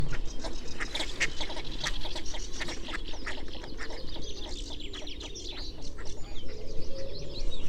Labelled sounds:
Northern Shoveler (Spatula clypeata)
- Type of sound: flight call
- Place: Wicken Fen, Cambridgeshire, England, United Kingdom
- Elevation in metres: 0
- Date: 2019-05-07 06:20
- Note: Four drakes pursuing a female in flight. Calls from the female and the drakes